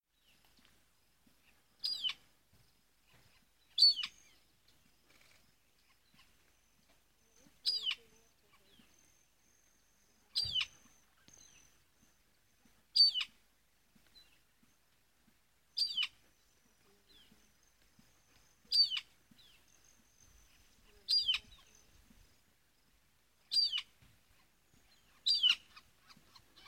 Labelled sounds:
Northern Flicker (Colaptes auratus)
- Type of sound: call
- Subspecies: cafer
- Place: Morgan, Morgan County, Utah, United States
- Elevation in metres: 2100
- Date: 2015-06-22 20:30